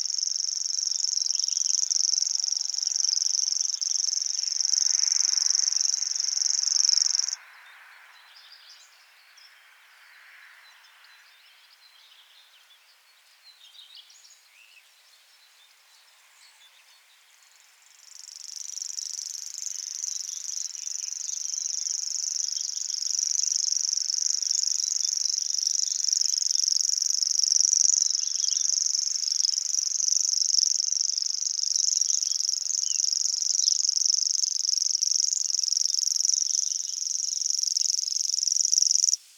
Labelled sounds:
Common Grasshopper Warbler (Locustella naevia)
- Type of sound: song